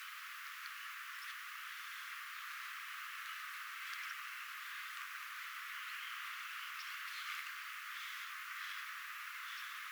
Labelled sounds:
European Serin (Serinus serinus)
- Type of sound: flight call
- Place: Den Haag, Den Haag, Zuid-Holland, Netherlands
- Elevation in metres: 30
- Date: 2023-11-09 11:12